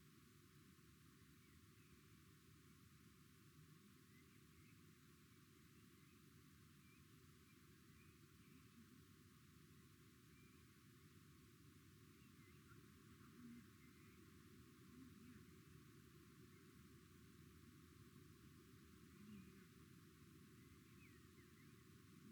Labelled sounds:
Common Blackbird (Turdus merula)
- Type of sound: dawn song